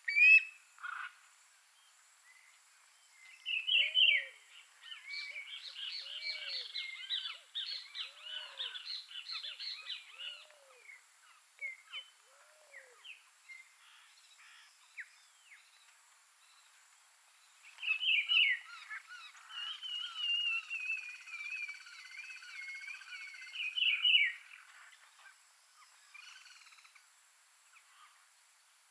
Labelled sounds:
Rufous-browed Peppershrike (Cyclarhis gujanensis)